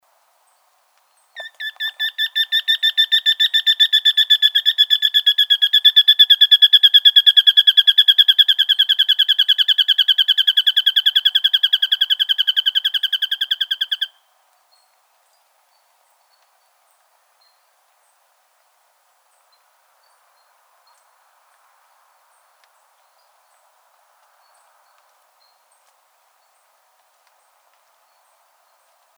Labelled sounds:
Diademed Tapaculo (Scytalopus schulenbergi)
- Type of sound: song
- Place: Cotapata, La Paz, BO, Bolivia
- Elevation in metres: 3100
- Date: 2009-09-25 08:30
- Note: A song in response to playback from a bird (probably the same as in XC150481) in dense understory of treeline humid forest